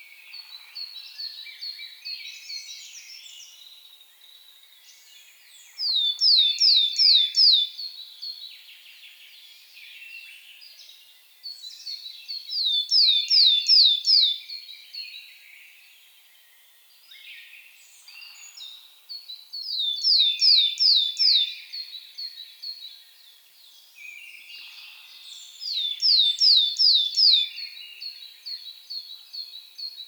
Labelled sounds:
Willow Tit (Poecile montanus)